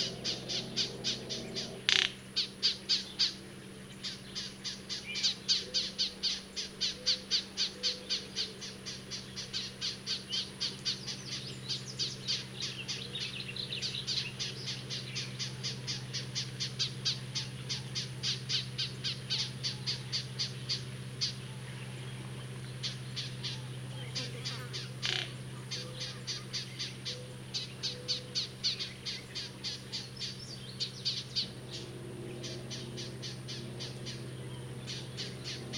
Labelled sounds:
Greater Roadrunner (Geococcyx californianus)
- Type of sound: bill rattle